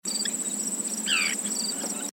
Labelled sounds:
Forster's Tern (Sterna forsteri)
- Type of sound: call, keer
- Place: Brigantine National Wildlife Refuge, NJ, United States
- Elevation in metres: 0
- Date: 2007-08-16 11:00